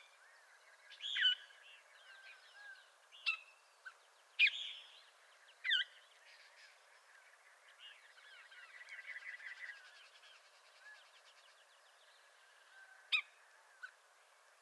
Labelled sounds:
Bullock's Oriole (Icterus bullockii)
- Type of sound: dawn calling